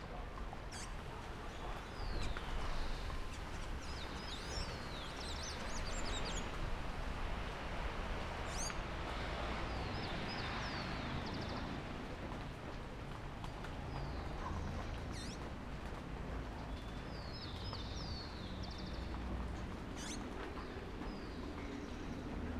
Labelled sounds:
Blue-grey Tanager (Thraupis episcopus)
- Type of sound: song